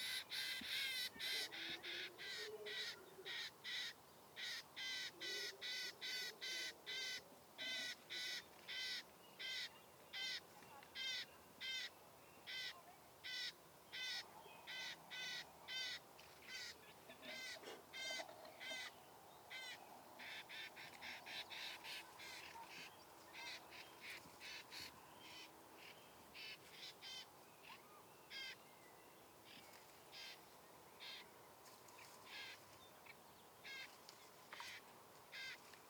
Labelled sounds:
Eurasian Reed Warbler (Acrocephalus scirpaceus)